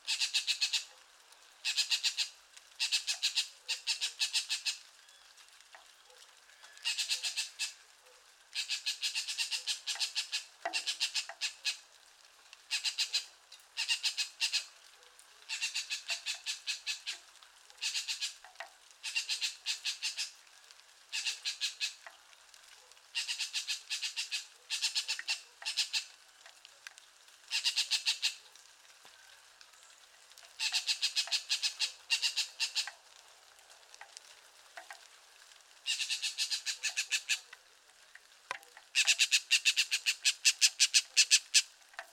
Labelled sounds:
Green Jay (Cyanocorax luxuosus)
- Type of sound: song